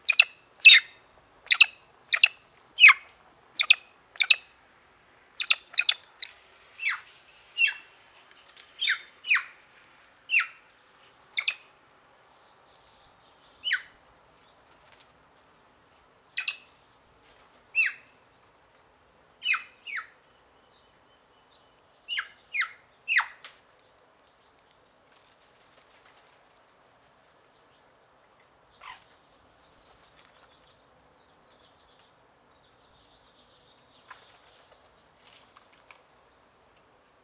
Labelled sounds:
Black-throated Magpie-Jay (Calocitta colliei)